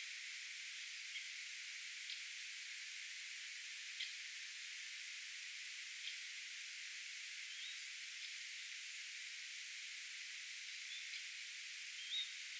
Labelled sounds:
Eurasian Siskin (Spinus spinus)
- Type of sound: call